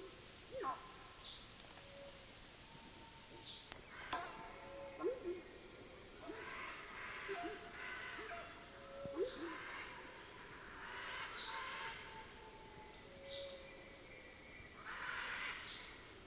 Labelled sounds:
Horned Screamer (Anhima cornuta)
- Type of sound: song